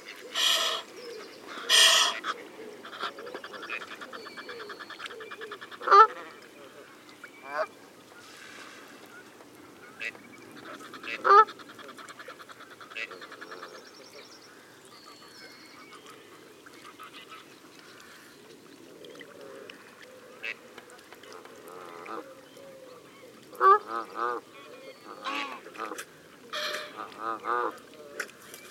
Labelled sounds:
Egyptian Goose (Alopochen aegyptiaca)
- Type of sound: call